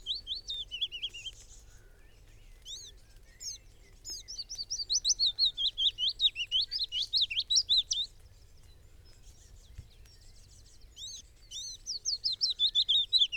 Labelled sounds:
Willow Warbler (Phylloscopus trochilus)